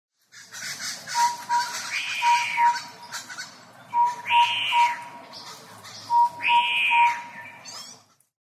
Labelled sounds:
Ethiopian Boubou (Laniarius aethiopicus)
- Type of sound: song
- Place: Bishangari, Lake Langano, Ethiopia
- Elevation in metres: 1610
- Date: 2011-02-18 09:30